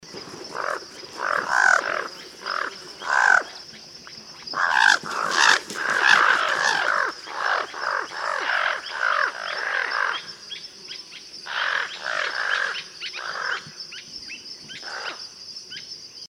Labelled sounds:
White-necked Raven (Corvus albicollis)
- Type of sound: call
- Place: Mutinondo Wilderness, Northern Province, Zambia
- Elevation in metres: 1500
- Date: 2021-12-21